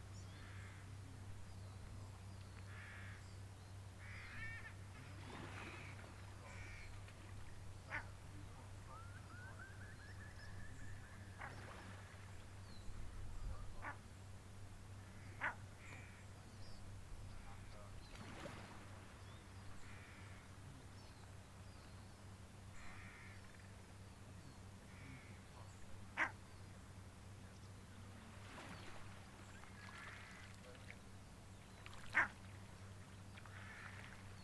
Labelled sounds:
Red-breasted Merganser (Mergus serrator)
- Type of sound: alarm call